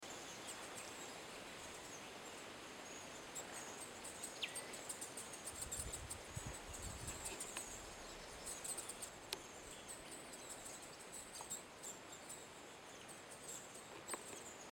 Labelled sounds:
Striated Thornbill (Acanthiza lineata)
- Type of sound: call
- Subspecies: lineata
- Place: Point Addis, VIC, Australia
- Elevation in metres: 20
- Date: 2013-01-15 11:00
- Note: Several birds calling near a waterhole